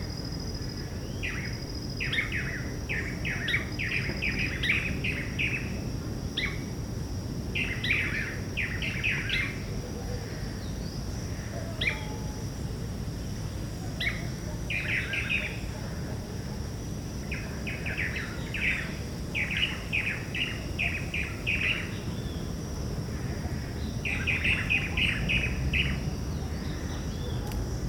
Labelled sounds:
Blue Manakin (Chiroxiphia caudata)